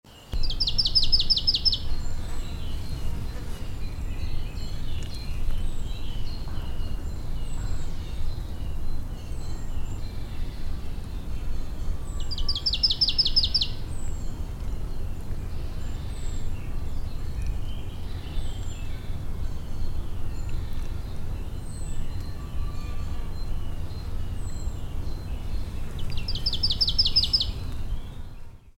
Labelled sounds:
Marsh Tit (Poecile palustris)
- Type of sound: song
- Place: Le Hucel, Thollon-les-Mémises, Haute-Savoie, France
- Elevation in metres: 900
- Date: 2013-04-23